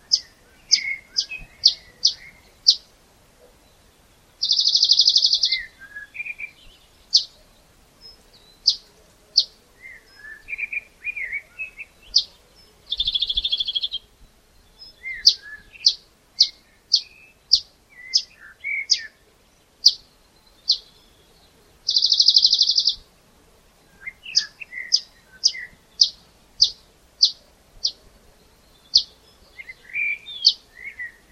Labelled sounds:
Eastern Bonelli's Warbler (Phylloscopus orientalis)